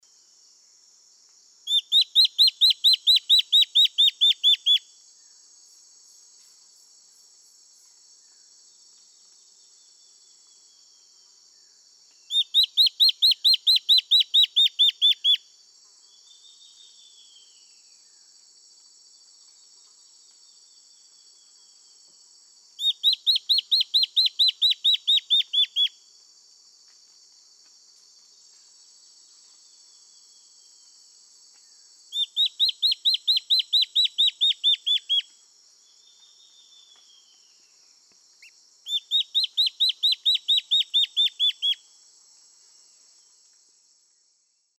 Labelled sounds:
Black-faced Antbird (Myrmoborus myotherinus)
- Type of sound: song
- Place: Parque Nacional da Amazônia, Brazil
- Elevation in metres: 50
- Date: 2000-11-24 07:15
- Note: Terra firme forest. Male, at antswarm